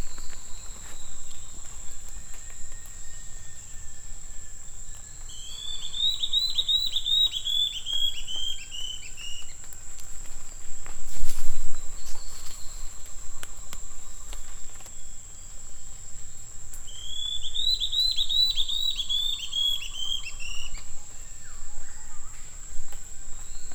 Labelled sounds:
Spotted Antbird (Hylophylax naevioides)
- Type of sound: song